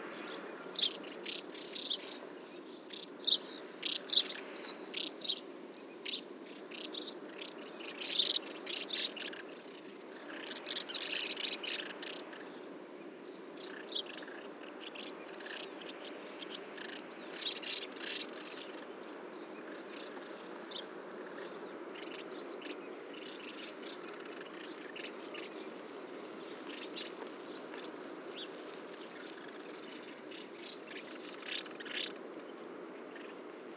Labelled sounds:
Siberian House Martin (Delichon lagopodum)
- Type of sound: call
- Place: Tankhoy station (near Tankhoi), Kabansky District, Respublika Buryatiya, Russian Federation
- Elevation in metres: 480
- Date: 2013-06-11 08:00